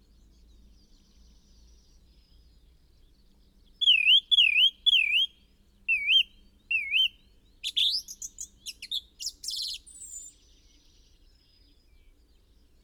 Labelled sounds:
Song Thrush (Turdus philomelos)
- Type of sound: song